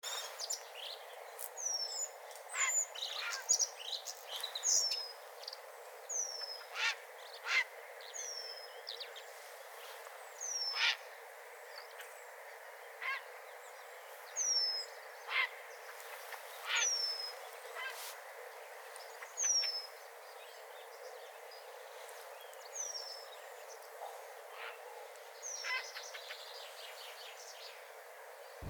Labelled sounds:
Eurasian Penduline Tit (Remiz pendulinus)
- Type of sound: song
- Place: Novocheboksarsk, gorod Novocheboksarsk, Chuvashia, Russian Federation
- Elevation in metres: 80
- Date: 2014-04-20 08:30